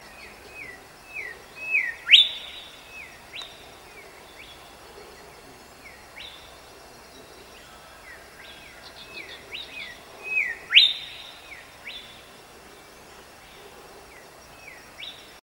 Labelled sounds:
Black-headed Whistler (Pachycephala monacha)
- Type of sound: song
- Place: Mount Hagen, Western Highlands Province, Papua New Guinea
- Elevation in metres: 1677
- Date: 2008-08-16 08:00
- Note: Singing against two other males